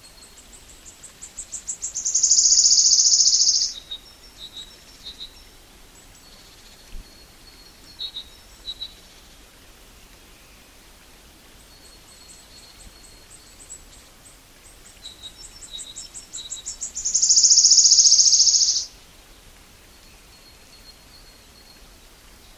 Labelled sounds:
Wood Warbler (Phylloscopus sibilatrix)